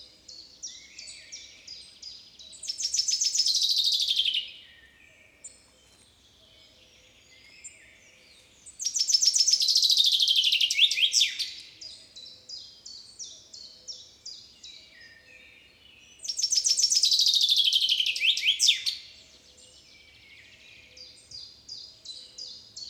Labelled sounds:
Common Chaffinch (Fringilla coelebs)
- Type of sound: song